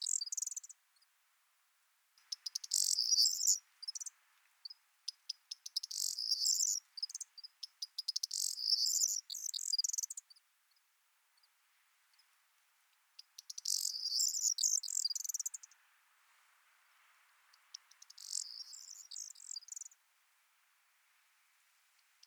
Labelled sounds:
Corn Bunting (Emberiza calandra)
- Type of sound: song